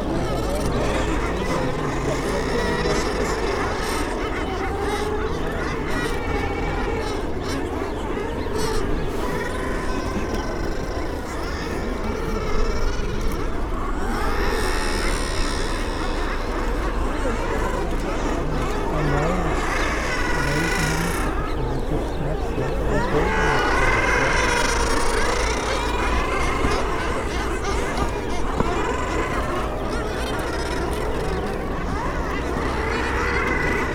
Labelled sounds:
Common Murre (Uria aalge)